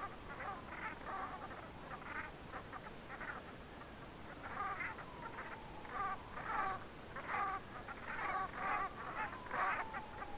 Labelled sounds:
Brant Goose (Branta bernicla)
- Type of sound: nocturnal flight call